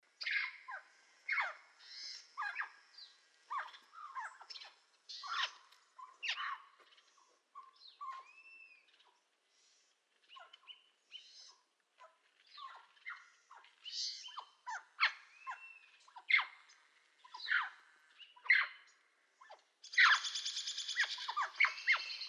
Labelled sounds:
Black-throated Magpie-Jay (Calocitta colliei)
- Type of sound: call
- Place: Minas Nuevas, Álamos, Sonora, Mexico
- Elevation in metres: 400
- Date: 2014-12-22 10:54
- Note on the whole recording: a variety of calls; Arroyo Aquamarina